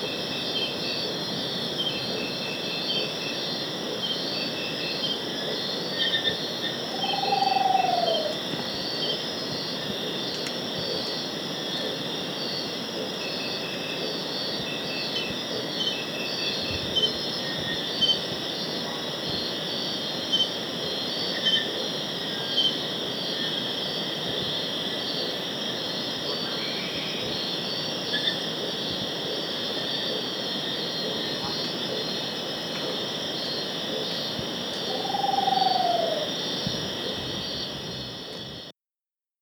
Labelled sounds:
Choco Screech Owl (Megascops centralis)
- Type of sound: song